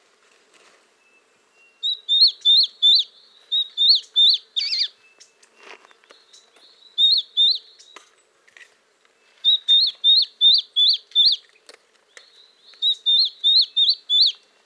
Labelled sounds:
Masked Gnatcatcher (Polioptila dumicola)
- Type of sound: call, song
- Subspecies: dumicola
- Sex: male
- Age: adult
- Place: Porto Murtinho, Mato Grosso do Sul, Brazil
- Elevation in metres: 120
- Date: 2023-11-19 07:30